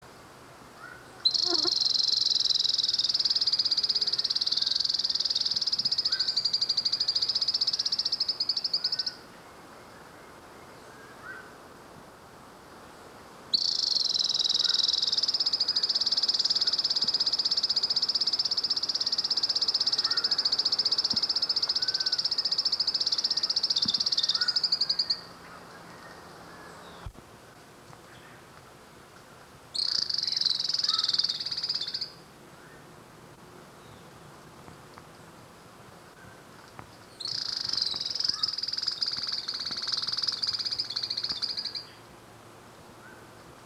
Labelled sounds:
Rufous-breasted Leaftosser (Sclerurus scansor)
- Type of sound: song
- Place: Brazil Passo do Ricardo, Rio Piratini - Pedro Osório, Rio Grande do Sul, Brazil
- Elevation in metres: 0
- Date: 2008-10-27 11:15